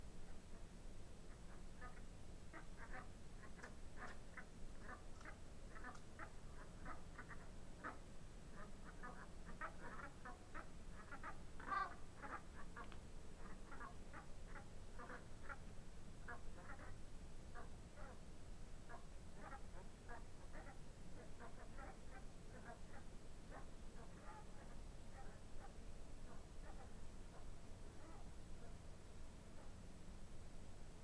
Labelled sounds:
Brant Goose (Branta bernicla)
- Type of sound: call, flight call, nocturnal flight call
- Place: Stiens, Leeuwarden, Friesland, Netherlands
- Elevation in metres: 0
- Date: 2021-10-13 00:17
- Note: Zoom H5 nocmig recording unedited